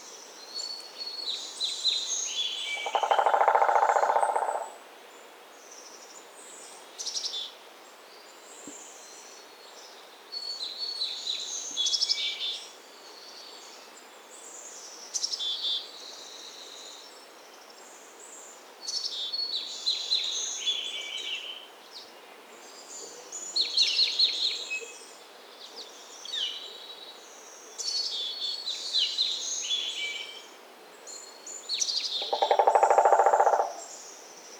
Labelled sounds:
Pileated Woodpecker (Dryocopus pileatus)
- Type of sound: drumming